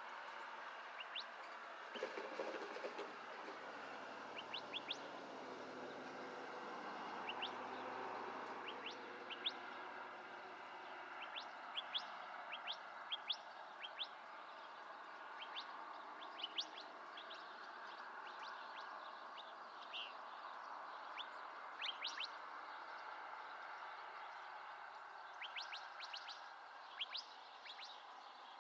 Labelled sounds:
Curve-billed Thrasher (Toxostoma curvirostre)
- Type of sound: call